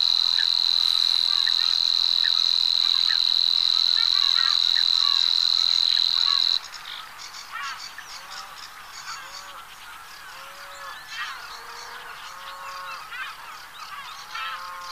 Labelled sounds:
Savi's Warbler (Locustella luscinioides)
- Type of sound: song